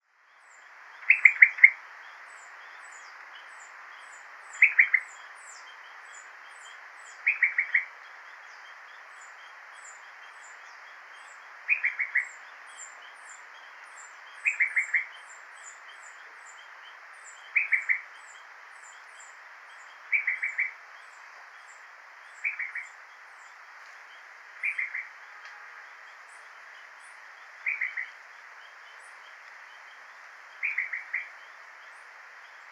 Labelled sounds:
Whiskered Wren (Pheugopedius mystacalis)
- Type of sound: call
- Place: Recinto del Pensamiento, Manizales, Colombia
- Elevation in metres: 2200
- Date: 2022-07-05 12:37